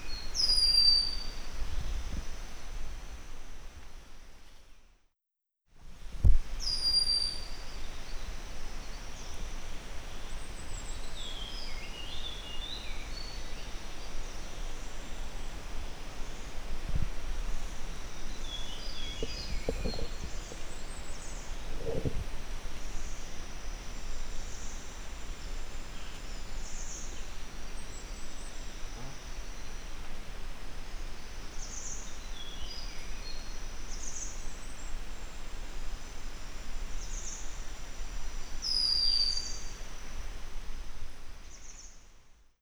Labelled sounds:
Malayan Whistling Thrush (Myophonus robinsoni)
- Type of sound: call